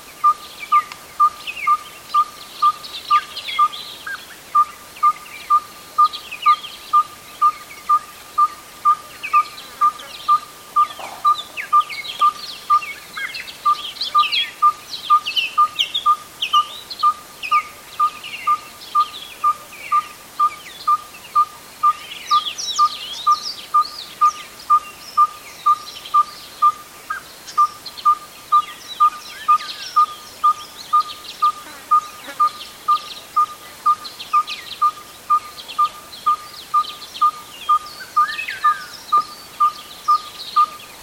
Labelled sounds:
Red-fronted Tinkerbird (Pogoniulus pusillus)